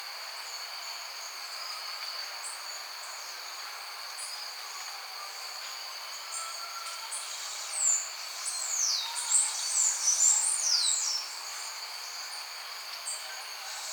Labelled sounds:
Bananaquit (Coereba flaveola)
- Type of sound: song
- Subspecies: bananivora
- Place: Los Limones, Dominican Republic
- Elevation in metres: 280
- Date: 2014-09-30 06:30